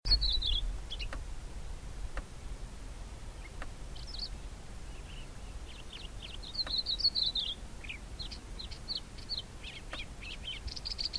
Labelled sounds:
Yellow-bellied Eremomela (Eremomela icteropygialis)
- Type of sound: call
- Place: Graaff-Reinet, Western District, Eastern Cape, South Africa
- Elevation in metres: 800
- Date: 2016-01-03 06:30